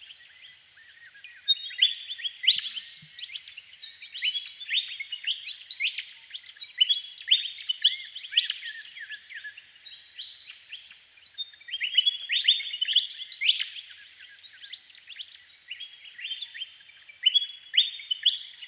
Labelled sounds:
Willie Wagtail (Rhipidura leucophrys)
- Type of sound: song